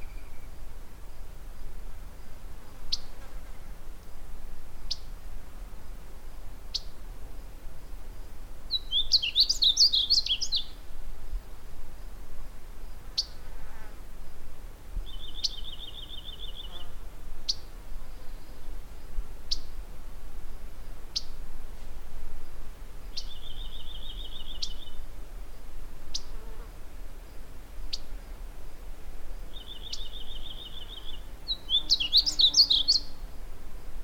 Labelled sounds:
Painted Bunting (Passerina ciris)